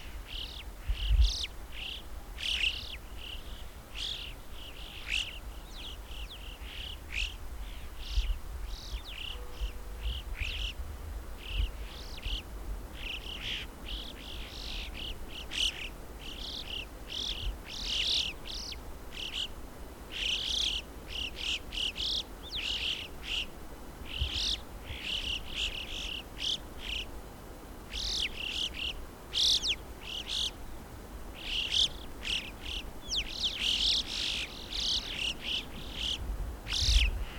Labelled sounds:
Alpine Chough (Pyrrhocorax graculus)
- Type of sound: call